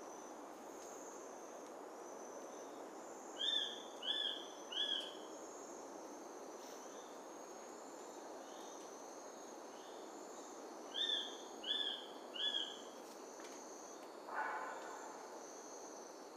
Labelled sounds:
Yellow-spotted Honeyeater (Meliphaga notata)
- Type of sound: call